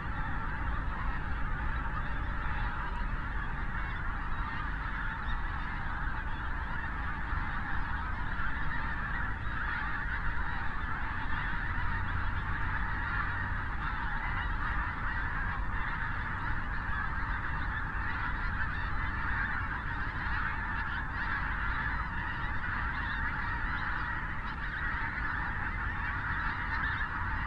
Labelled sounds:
Pink-footed Goose (Anser brachyrhynchus)